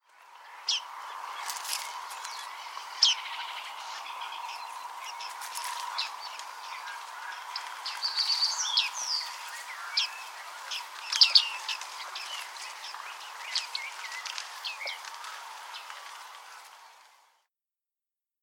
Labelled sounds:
Bearded Reedling (Panurus biarmicus)
- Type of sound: call
- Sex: female, male
- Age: adult
- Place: Hjälstaviken, Sweden
- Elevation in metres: 15
- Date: 2021-05-02 08:00
- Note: Small group of five birds moving through reedbed